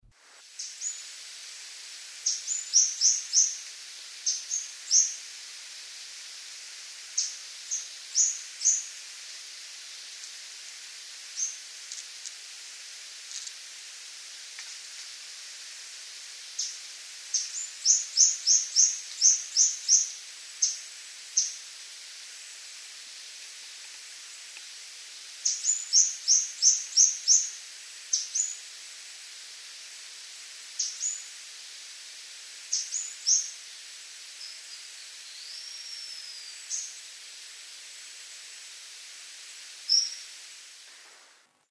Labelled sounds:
White-bellied Emerald (Chlorestes candida)
- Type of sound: song
- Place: Las Delicias, Nicaragua
- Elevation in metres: 50
- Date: 1991-07-13 07:00
- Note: Lek of 3-4